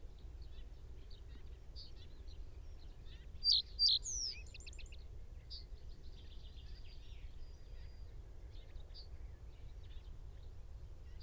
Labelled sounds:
Common Reed Bunting (Emberiza schoeniclus)
- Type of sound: song